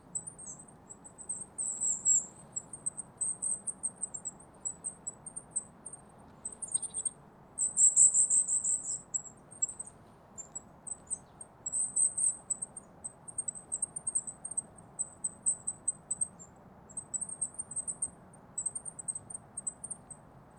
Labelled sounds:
Goldcrest (Regulus regulus)
- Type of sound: call